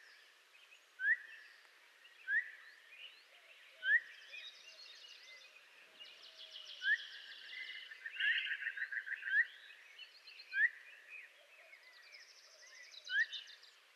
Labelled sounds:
Phainopepla (Phainopepla nitens)
- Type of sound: call